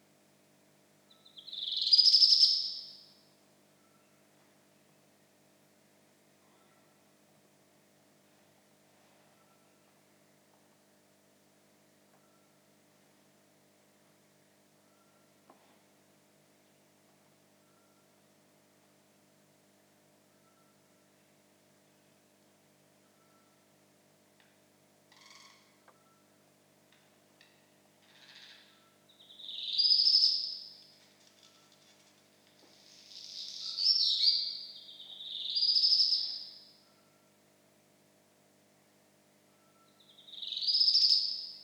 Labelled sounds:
Black Redstart (Phoenicurus ochruros)
- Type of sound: song